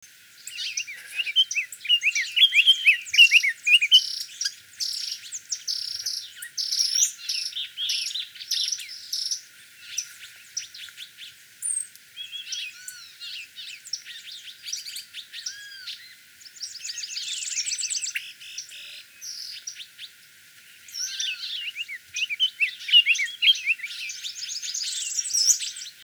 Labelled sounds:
Black-faced Tanager (Schistochlamys melanopis)
- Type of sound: song
- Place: Aracruz, Espírito Santo, Brazil
- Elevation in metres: 0
- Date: 2019-09-24 06:00